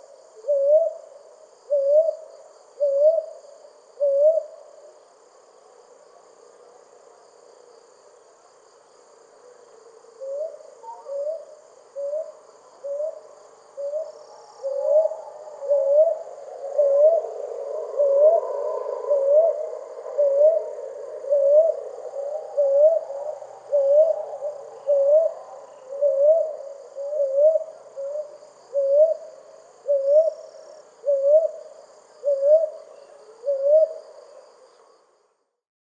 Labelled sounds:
Brown Hawk-Owl (Ninox scutulata)